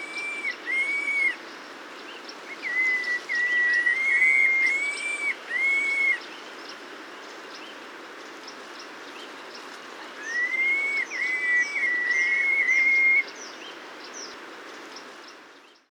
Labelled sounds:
Black-crowned Barwing (Actinodura sodangorum)
- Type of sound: song